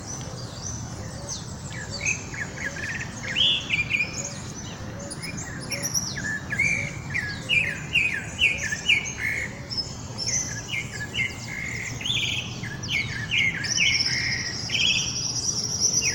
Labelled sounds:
Tropical Mockingbird (Mimus gilvus)
- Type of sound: song
- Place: Costa del Este, near Panama City, Panama
- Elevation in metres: 0
- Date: 2020-06-27 08:48